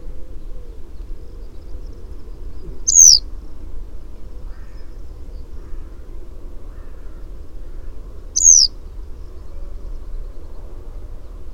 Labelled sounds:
Western Yellow Wagtail (Motacilla flava)
- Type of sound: call